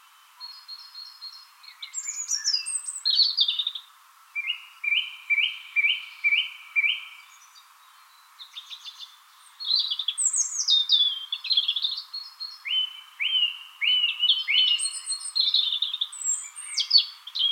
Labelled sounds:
Song Thrush (Turdus philomelos)
- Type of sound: song